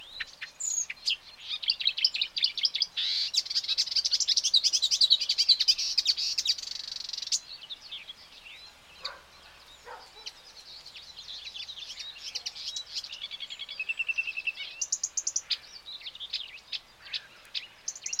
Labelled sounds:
Marsh Warbler (Acrocephalus palustris)
- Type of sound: song
- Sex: male
- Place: Bernissart, Hainaut, Wallonie, Belgium
- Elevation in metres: 20
- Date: 2020-05-27 11:00
- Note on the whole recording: HP Filter 1000Hz, -6dB. EM172 + ZOOM H5 (SoundTtrap)